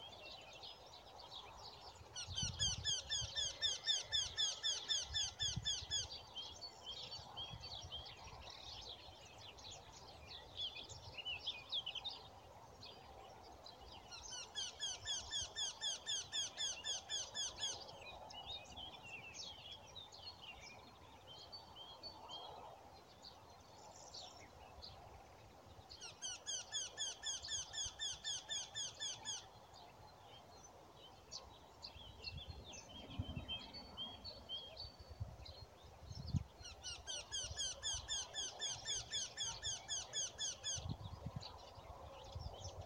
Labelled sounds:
Eurasian Wryneck (Jynx torquilla)
- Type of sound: song
- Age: adult
- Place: Kupina, Velika Kopanica, Općina Oprisavci, Brod-Posavina County, Croatia
- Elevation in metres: 80
- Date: 2022-04-13 09:00
- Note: singing from a top of a small tree in response to other bird 100-200 metres away